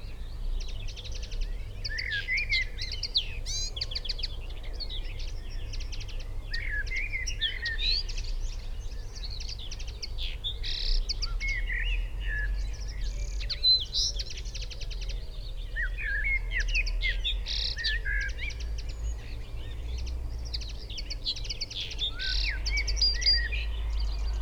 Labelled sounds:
Common Linnet (Linaria cannabina)